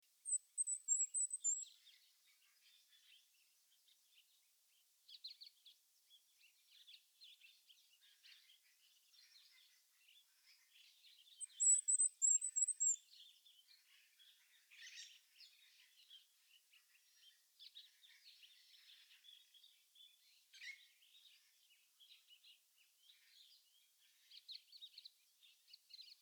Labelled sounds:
Chestnut-crowned Warbler (Phylloscopus castaniceps)
- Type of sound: song
- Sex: male
- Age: adult
- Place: 天目山, Hang Zhou Shi, Zhe Jiang Sheng, China
- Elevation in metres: 900
- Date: 2019-09-13 6:41